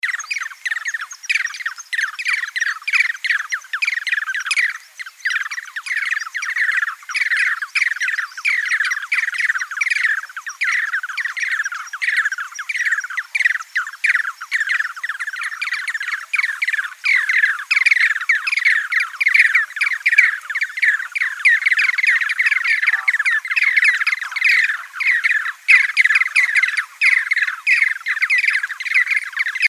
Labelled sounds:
Yellow-breasted Barbet (Trachyphonus margaritatus)
- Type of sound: song
- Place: North Shewa, Amhara, Ethiopia
- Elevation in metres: 1400
- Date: 2015-01-06 09:09
- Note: Communal singing flock of about eight birds (apparently nog all singing)